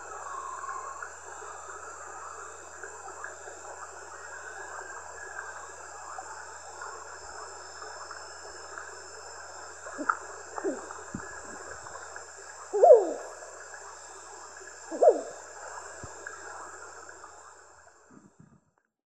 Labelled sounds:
Mottled Owl (Strix virgata)
- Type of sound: alarm call